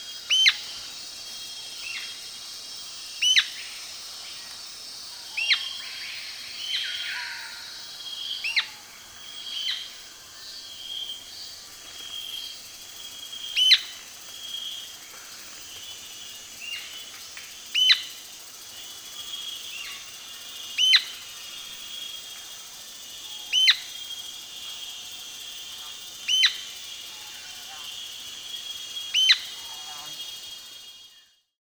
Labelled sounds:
Amazonian Royal Flycatcher (Onychorhynchus coronatus)
- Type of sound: call